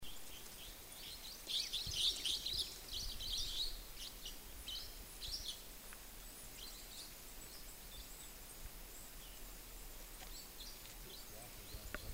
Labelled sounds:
Rusty-faced Parrot (Hapalopsittaca amazonina)
- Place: Colombia Río Blanco Reserve, Manizales. Caldas, Colombia
- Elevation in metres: 2450
- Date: 2010-10-07 6:30